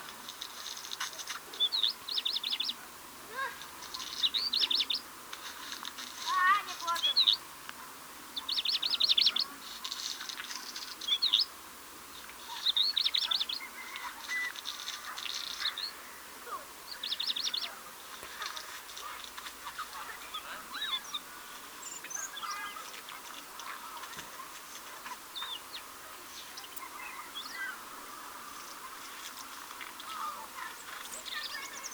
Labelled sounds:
Black Redstart (Phoenicurus ochruros)
- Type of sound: subsong